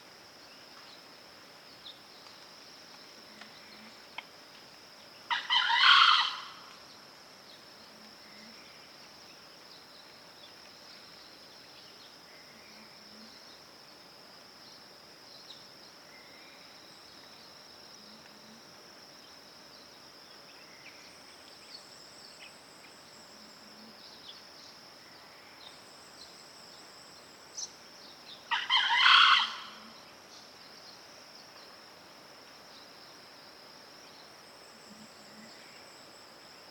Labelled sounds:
Green Junglefowl (Gallus varius)
- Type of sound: call